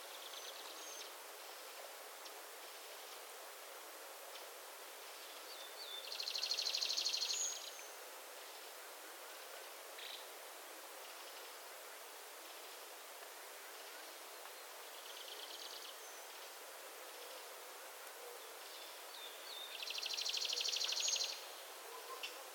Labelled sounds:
Cinnamon Bracken Warbler (Bradypterus cinnamomeus)
- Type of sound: song
- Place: Dibililo area, forest border overlooking Dibilio village, Mafwemiro forest, Mpwapwa, Dodoma Region, Tanzania
- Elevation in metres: 1964
- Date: 2019-06-06 10:39